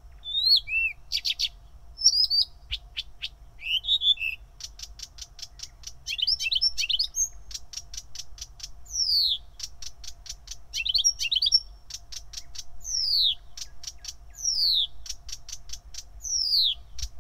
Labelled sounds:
Blyth's Reed Warbler (Acrocephalus dumetorum)